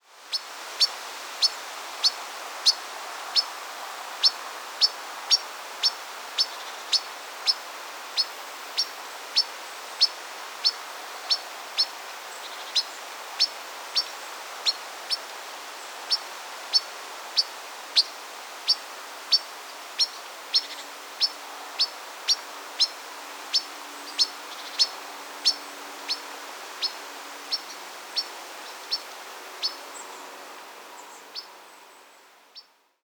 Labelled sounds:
European Pied Flycatcher (Ficedula hypoleuca)
- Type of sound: alarm call
- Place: Uutela, Helsinki, Uusimaa, Finland
- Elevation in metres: 10
- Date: 2021-08-13 11:10
- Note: A female-type bird alarming